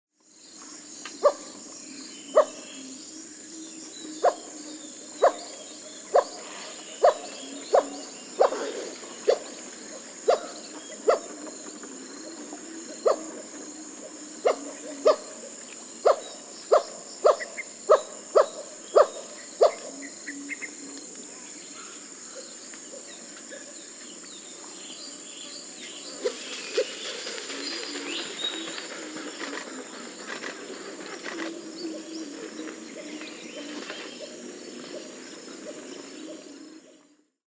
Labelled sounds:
White-crowned Hornbill (Berenicornis comatus)
- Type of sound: call
- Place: Lower Kinabatangan River, Sabah, Borneo, Malaysia
- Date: 2017-02-13 08:30
- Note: Alarm call of male bird